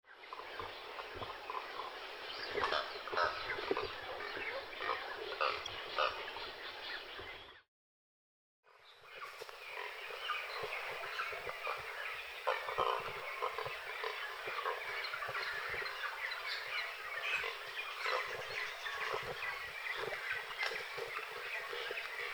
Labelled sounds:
Neotropic Cormorant (Nannopterum brasilianum)
- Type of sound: call
- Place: Metapán, Municipio de Metapán, Santa Ana, El Salvador
- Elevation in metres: 460
- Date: 2015-08-30 11:00
- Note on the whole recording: In a nesting colony, two separated recordings. Amplified recording